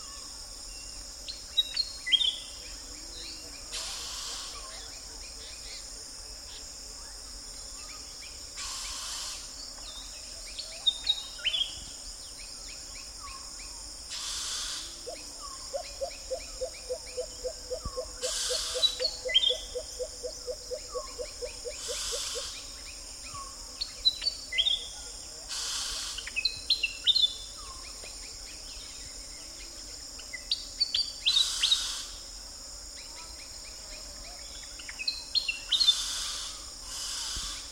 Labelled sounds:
Pheasant Coucal (Centropus phasianinus)
- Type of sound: song